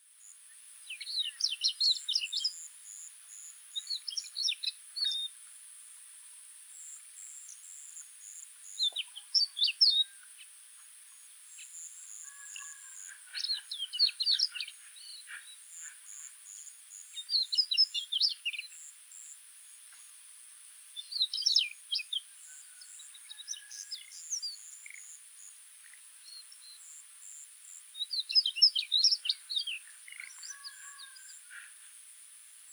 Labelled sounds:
Stejneger's Stonechat (Saxicola stejnegeri)
- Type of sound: song
- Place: Nong Pen, Vientiane Prefecture, Laos
- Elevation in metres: 170
- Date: 2020-10-11 07:00